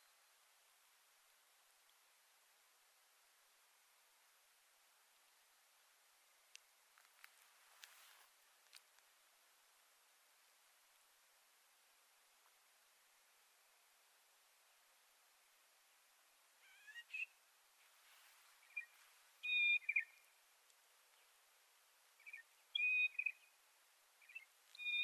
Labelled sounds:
Loggerhead Shrike (Lanius ludovicianus)
- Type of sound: song